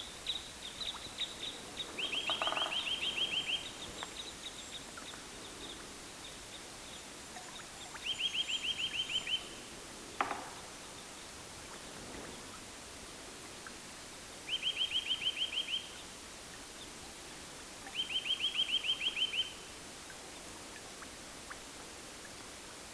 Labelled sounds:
Eurasian Nuthatch (Sitta europaea)